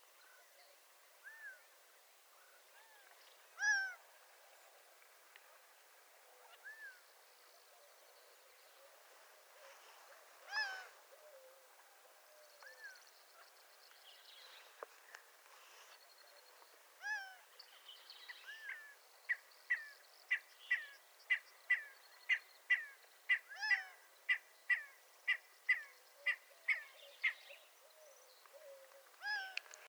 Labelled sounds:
Scaled Quail (Callipepla squamata)
- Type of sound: call